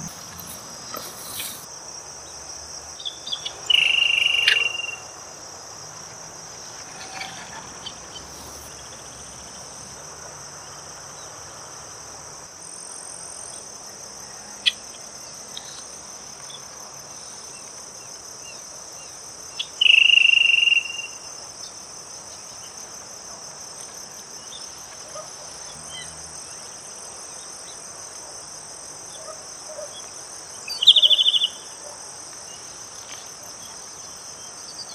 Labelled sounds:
Scarlet-headed Blackbird (Amblyramphus holosericeus)
- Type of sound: song